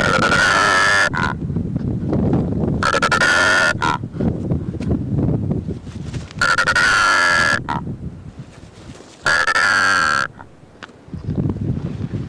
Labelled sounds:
Secretarybird (Sagittarius serpentarius)